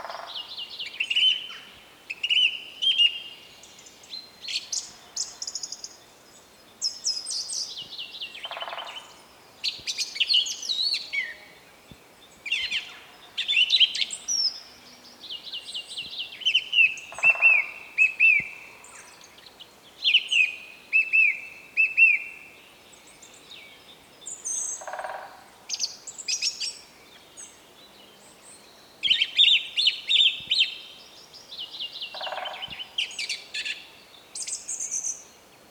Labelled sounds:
Song Thrush (Turdus philomelos)
- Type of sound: song